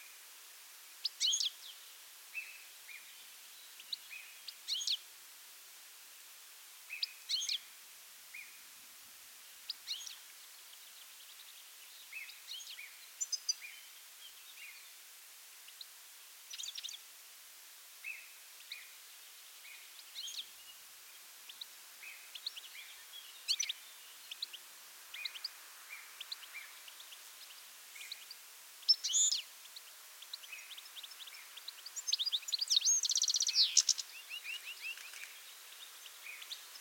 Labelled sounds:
European Goldfinch (Carduelis carduelis)
- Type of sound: song